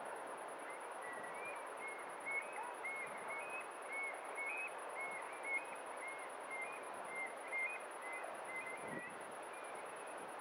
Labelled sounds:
Eurasian Stone-curlew (Burhinus oedicnemus)